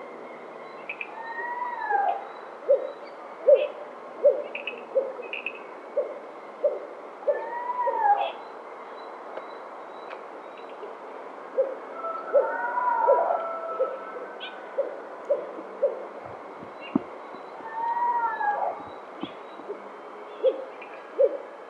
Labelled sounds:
Mottled Owl (Strix virgata)